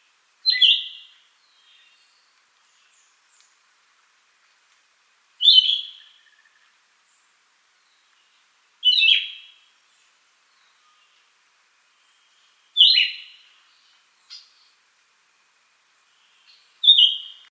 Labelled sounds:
Andean Solitaire (Myadestes ralloides)
- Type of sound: song